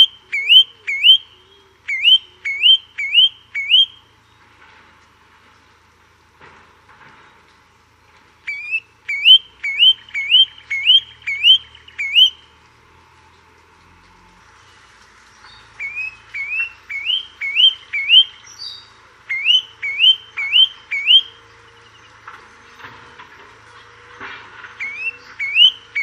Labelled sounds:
Melanesian Flycatcher (Myiagra caledonica)
- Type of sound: song